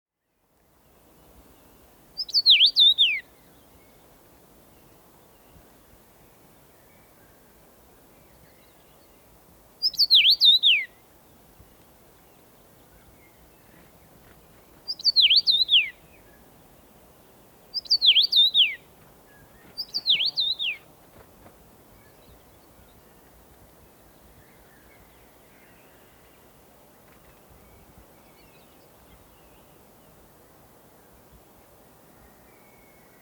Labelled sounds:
Common Rosefinch (Carpodacus erythrinus)
- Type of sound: song
- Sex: male
- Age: adult
- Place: Kärevere, Tartu, Tartu maakond, Estonia
- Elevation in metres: 50
- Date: 2020-05-24 14:00